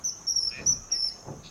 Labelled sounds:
Common Kingfisher (Alcedo atthis)
- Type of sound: flight call
- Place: Ludo--salinas e ribeira de São Lourenço (percurso norte), Portugal
- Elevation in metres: 0
- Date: 2022-08-26 10:57